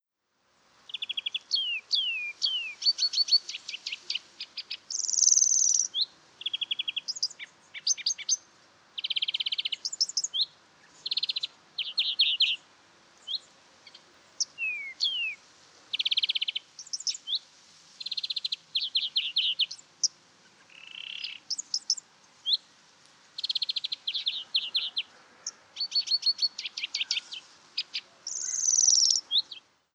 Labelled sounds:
European Greenfinch (Chloris chloris)
- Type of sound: song
- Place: Umeå stad, Västerbottens län, Sweden
- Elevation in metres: 10
- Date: 2021-07-07 15:00